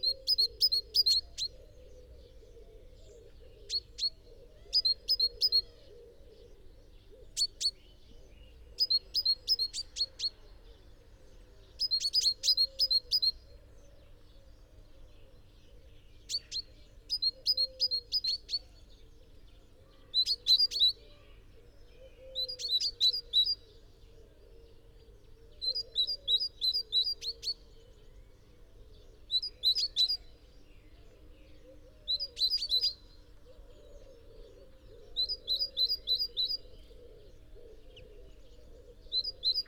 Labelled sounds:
Great Tit (Parus major)
- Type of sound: call